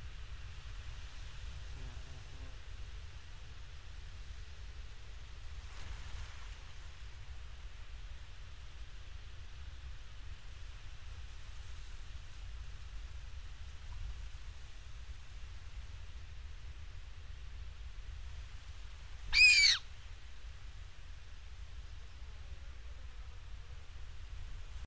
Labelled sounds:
Montagu's Harrier (Circus pygargus)
- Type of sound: call